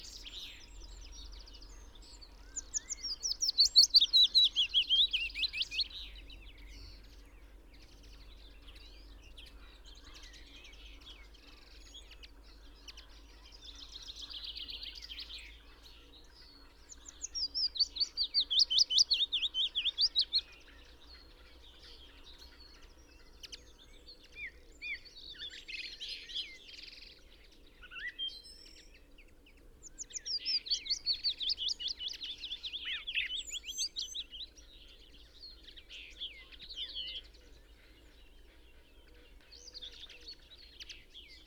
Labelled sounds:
Willow Warbler (Phylloscopus trochilus)
- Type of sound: song
- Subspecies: trochilus
- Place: Ryedale District, (near Helperthorpe), North Yorkshire, England, United Kingdom
- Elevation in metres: 80
- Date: 2020-05-05 06:03